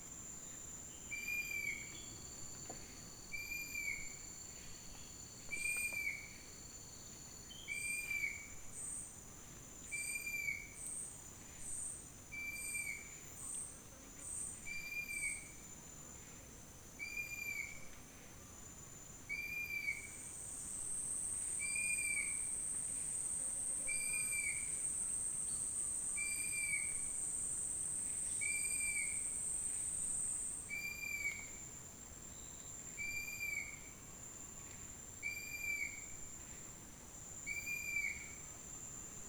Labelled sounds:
Rufous-crowned Antpitta (Pittasoma rufopileatum)
- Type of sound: song